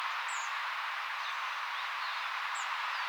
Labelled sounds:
Olive-backed Pipit (Anthus hodgsoni)
- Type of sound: call
- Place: Baikal Ringing Station, Tankhoy, Irkutsk, Russian Federation
- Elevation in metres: 440
- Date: 2018-05-18 06:01